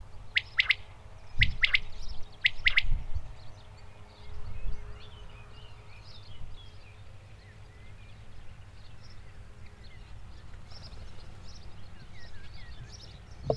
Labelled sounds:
Common Quail (Coturnix coturnix)
- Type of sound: song
- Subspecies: conturbans
- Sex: male
- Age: adult
- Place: Regatos, Angra do Heroísmo, Portugal
- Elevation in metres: 220
- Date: 2023-07-13 17:31